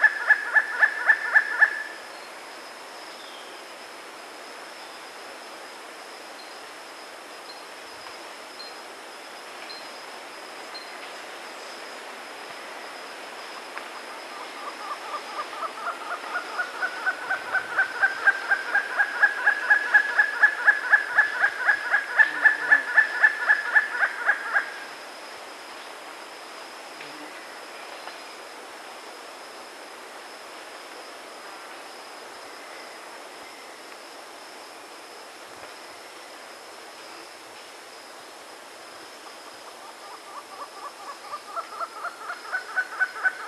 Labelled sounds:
White-collared Kite (Leptodon forbesi)
- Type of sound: song